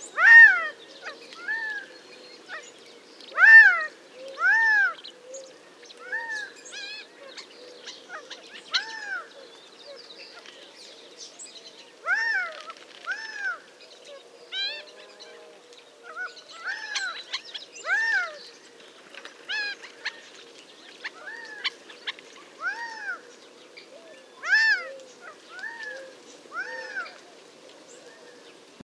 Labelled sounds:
Gambel's Quail (Callipepla gambelii)